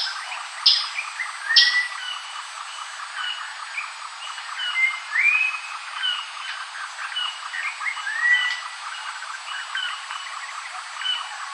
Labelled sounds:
Tanzanian Illadopsis (Illadopsis distans)
- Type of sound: song